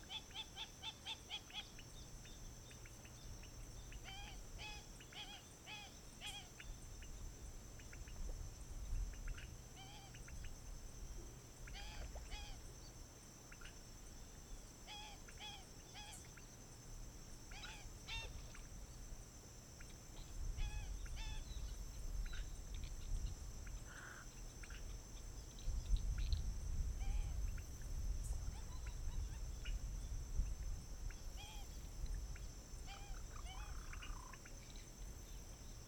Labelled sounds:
Wattled Jacana (Jacana jacana)